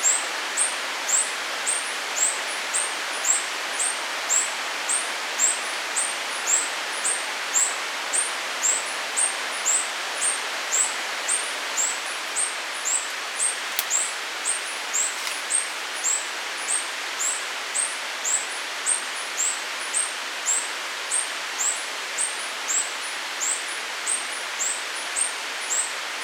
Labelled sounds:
Tawny-bellied Hermit (Phaethornis syrmatophorus)
- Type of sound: song